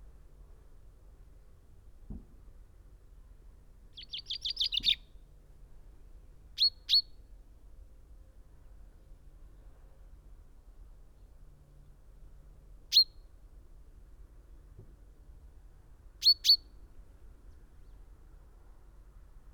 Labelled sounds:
Common Chaffinch (Fringilla coelebs)